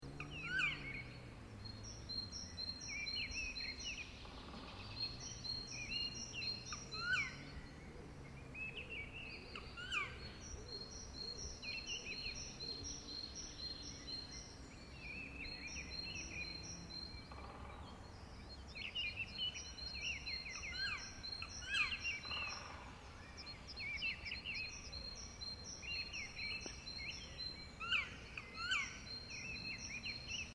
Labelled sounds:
Black Woodpecker (Dryocopus martius)
- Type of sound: call
- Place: Naturpark Stromberg-Heuchelberg, Baden-Württemberg, Germany
- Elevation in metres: 300
- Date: 2014-02-17 10:00
- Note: Calls after landing high up on a tree trunk, before singing (XC167812)